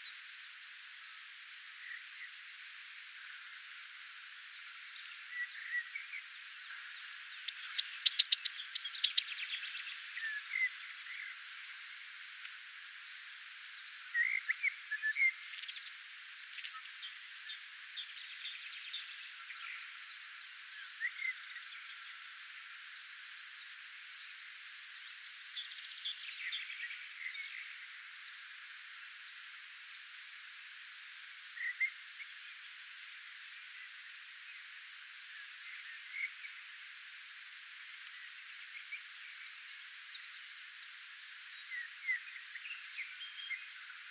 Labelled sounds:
Great Tit (Parus major)
- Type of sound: call